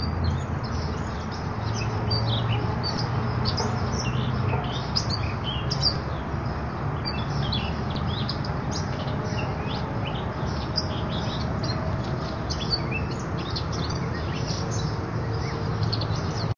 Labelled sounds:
Eurasian Blackcap (Sylvia atricapilla)
- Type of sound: song